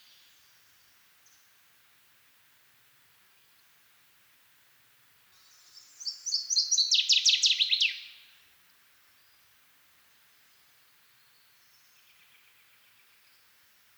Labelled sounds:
Northern Waterthrush (Parkesia noveboracensis)
- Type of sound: song